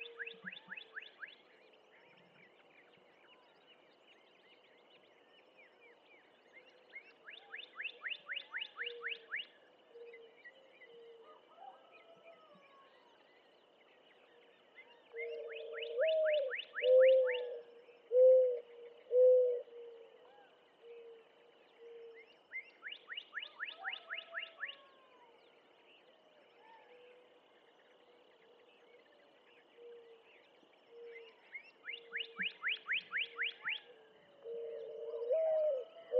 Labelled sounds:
Mourning Dove (Zenaida macroura)
- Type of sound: song